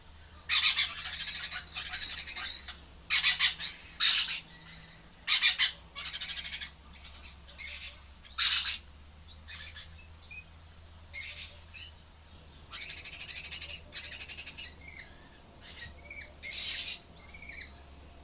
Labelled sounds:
Lesser Kestrel (Falco naumanni)